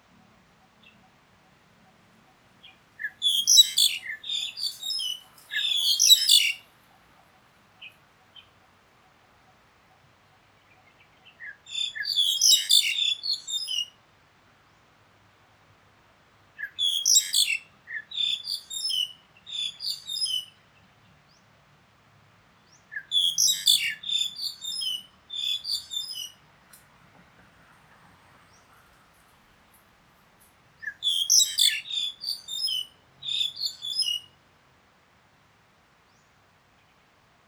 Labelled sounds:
Black-collared Starling (Gracupica nigricollis)
- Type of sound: song
- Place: Benchakitti Park (near Bangkok), Khlong Toei, Krung Thep Maha Nakhon, Thailand
- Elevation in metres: 0
- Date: 2023-12-30 13:12